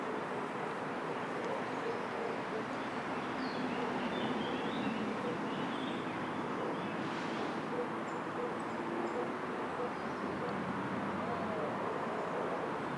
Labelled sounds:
Common Chaffinch (Fringilla coelebs)
- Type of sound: song
- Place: Greater Bilbao (near Getxo), Bizkaia, Euskadi, Spain
- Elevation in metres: 10
- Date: 2018-07-07 12:00
- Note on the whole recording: It was calling on a tree. About 10 m from me. At some point it landed on a bench in front of me, looked at me, hesitated, picked up something edible from the bench and emitted the last call recorded in this file before flying away. My distance to the bench was 3 metres or so. Sound Devices MixPre 3 recorder, AKG SE300B/CK98 in a Rode Blimp